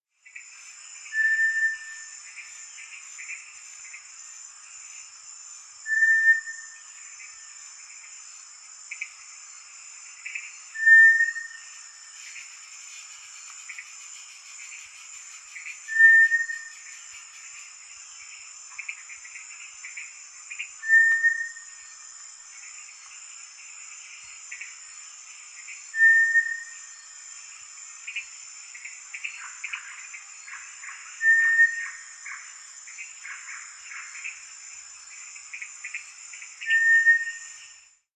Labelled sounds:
Cinereous Tinamou (Crypturellus cinereus)
- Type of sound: song
- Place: Manu Amazonia Lodge, Cuzco 200 -, Peru
- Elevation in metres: 500
- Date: 2009-07-21 16:30